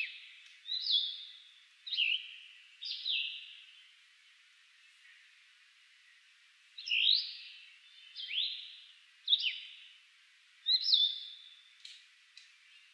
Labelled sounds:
Cassin's Vireo (Vireo cassinii)
- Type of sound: song